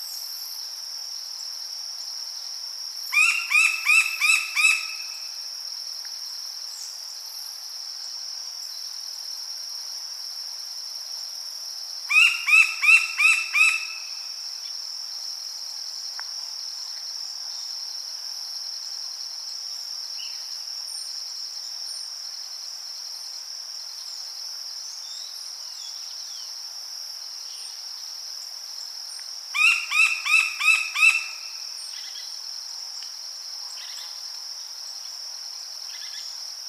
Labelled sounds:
Helmeted Woodpecker (Celeus galeatus)
- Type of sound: song
- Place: PE das Araucárias, São Domingos, Santa Catarina, Brazil
- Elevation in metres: 700
- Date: 2024-01-26 17:59